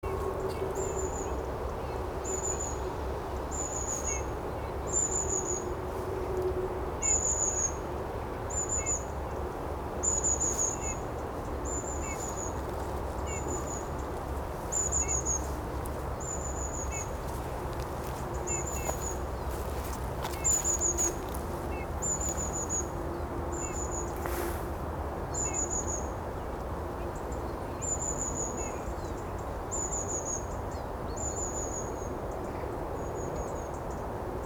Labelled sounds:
Long-tailed Tit (Aegithalos caudatus)
- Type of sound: flight call
- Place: Cheboksary, gorod Cheboksary, Республика Чувашская - Чувашия, Russian Federation
- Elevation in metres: 190
- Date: 2013-10-07 09:00